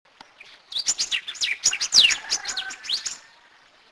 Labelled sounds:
Golden-billed Saltator (Saltator aurantiirostris)
- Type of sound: song
- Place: Sorata, La Paz, Bolivia
- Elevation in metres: 2700
- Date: 2010-07-11 07:30